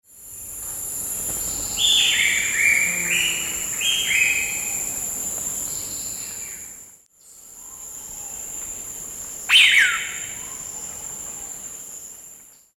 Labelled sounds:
Rufous Piha (Lipaugus unirufus)
- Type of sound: call
- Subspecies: castaneotinctus
- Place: Esmeraldas: Playa de Oro, village and vicinity, Río Santiago, Ecuador
- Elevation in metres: 300
- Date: 2000-04-02